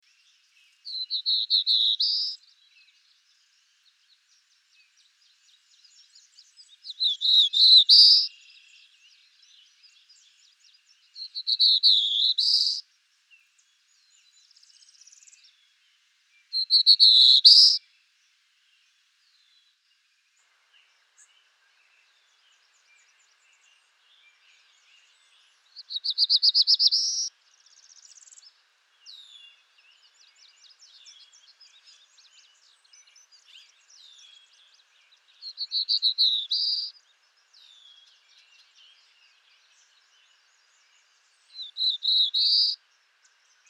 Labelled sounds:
Black-throated Blue Warbler (Setophaga caerulescens)
- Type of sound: song
- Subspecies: caerulescens
- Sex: male
- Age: adult
- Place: Tawas Point State Park (near East Tawas), Iosco County, Michigan, United States
- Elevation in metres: 180
- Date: 2023-05-19 06:48
- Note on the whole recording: singing migrant adult male at close range; some variation in song types